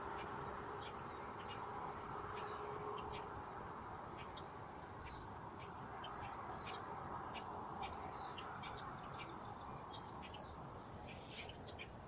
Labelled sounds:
Willow Flycatcher (Empidonax traillii)
- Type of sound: song
- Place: rang des Vingt-Cinq est et PARC DU MONT SAINT-BRUNO (near Saint-Bruno-de-Montarville), La Vallée-du-Richelieu, Québec, Canada
- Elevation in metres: 40
- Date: 2019-07-26 06:25